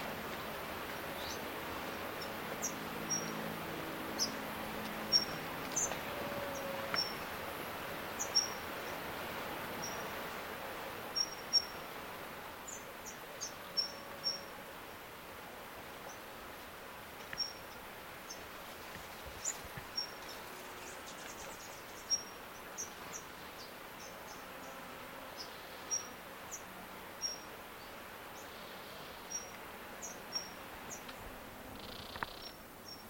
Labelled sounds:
Bluish Flowerpiercer (Diglossa caerulescens)
- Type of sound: call